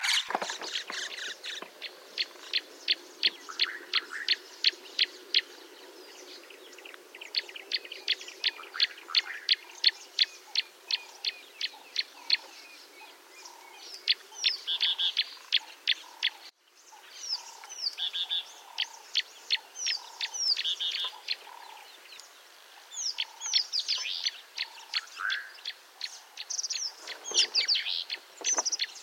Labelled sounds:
Grey-capped Social Weaver (Pseudonigrita arnaudi)
- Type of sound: call
- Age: adult
- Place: Ruaha National Park, Iringa, Tanzania
- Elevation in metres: 1000
- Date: 2018-12-31 07:30
- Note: Zoom H5 Telinga MK2 stereomic, bushy area